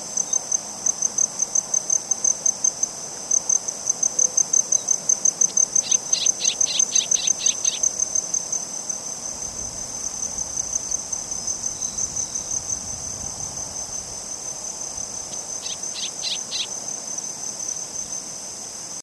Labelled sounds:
Lesser Grass Finch (Emberizoides ypiranganus)
- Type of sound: call